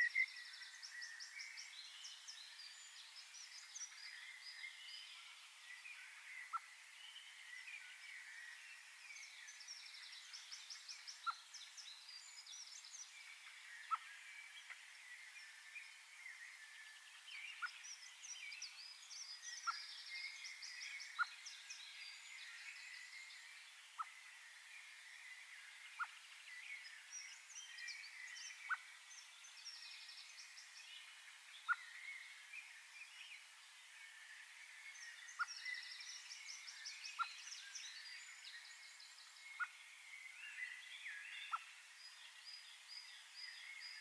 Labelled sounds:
Common Blackbird (Turdus merula)